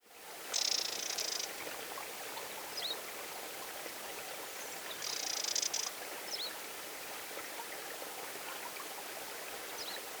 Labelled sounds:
Spectacled Warbler (Curruca conspicillata)
- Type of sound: call
- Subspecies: orbitalis
- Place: Madeira, Portugal
- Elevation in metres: 1600
- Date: 2016-04-28 17:55